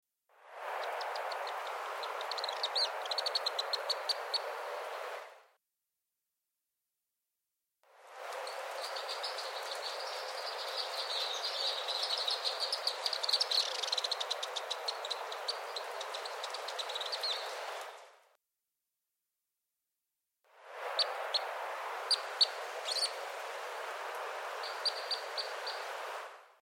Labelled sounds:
American Black Swift (Cypseloides niger)
- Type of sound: call
- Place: Andrews Glacier Cave, Rocky Mountain NP, Larimer Co., Colorado, United States
- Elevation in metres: 3400
- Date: 2007-08-23 05:45